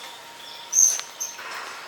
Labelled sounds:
Blue-eared Kingfisher (Alcedo meninting)
- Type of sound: call
- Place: Pulau Ubin, Singapore
- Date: 2021-07-20 12:52